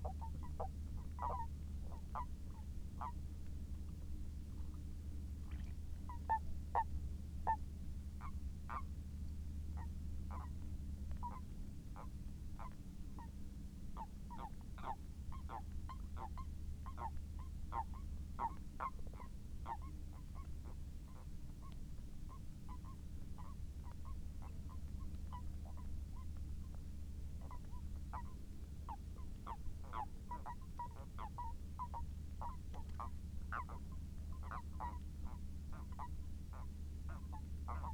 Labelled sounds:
Common Toad (Bufo bufo)
- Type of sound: advertisement call